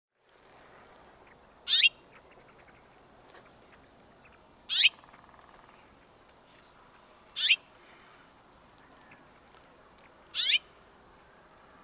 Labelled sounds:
House Finch (Haemorhous mexicanus)
- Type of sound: call, flight call
- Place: Otay Lakes, San Diego Co., California, United States
- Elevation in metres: 140
- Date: 2018-01-28 06:59